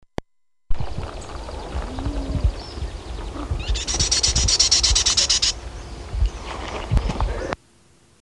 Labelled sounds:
Rusty-crowned Tit-Spinetail (Leptasthenura pileata)
- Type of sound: Agitated call response to playback
- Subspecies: cajabambae
- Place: Cruz Conga, Cajamarca, Peru
- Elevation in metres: 3180
- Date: 2008-07-17